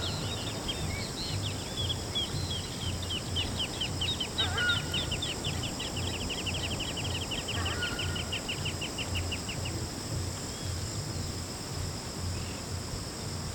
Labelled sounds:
Southern Screamer (Chauna torquata)
- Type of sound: song